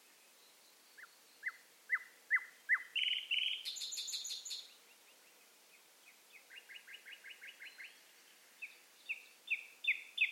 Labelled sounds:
Common Nightingale (Luscinia megarhynchos)
- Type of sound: song